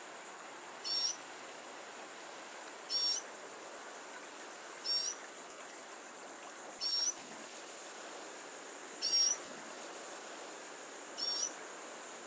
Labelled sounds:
Northern Mockingbird (Mimus polyglottos)
- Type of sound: call